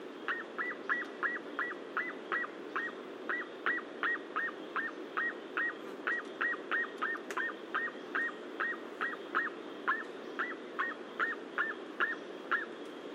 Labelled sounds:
Cauca Guan (Penelope perspicax)
- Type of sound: call
- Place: Otun Quimbaya, Colombia
- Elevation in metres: 2000
- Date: 2017-01-12 10:00